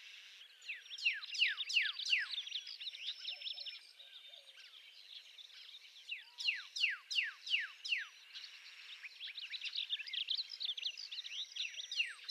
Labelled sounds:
Pyrrhuloxia (Cardinalis sinuatus)
- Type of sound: song